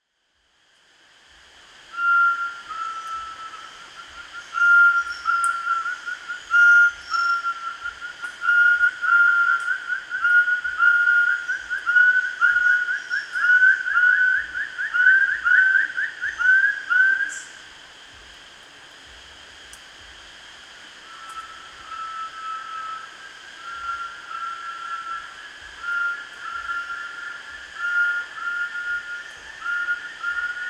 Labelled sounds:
Rufous-throated Partridge (Arborophila rufogularis)
- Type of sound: song
- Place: Doi Pha Hom Pok National Park (Doi Lang East), Thailand
- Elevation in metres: 1800
- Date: 2016-03-05 08:30